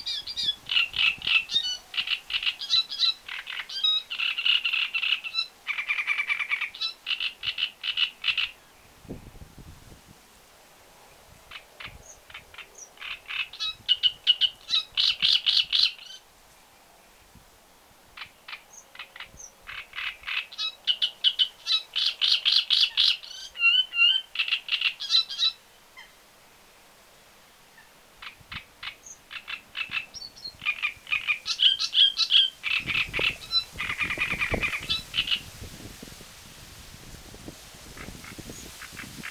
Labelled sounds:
Great Reed Warbler (Acrocephalus arundinaceus)
- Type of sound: song